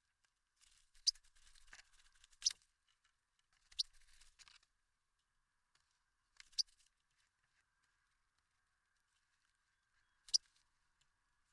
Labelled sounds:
Audubon's Warbler (Setophaga auduboni)
- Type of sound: call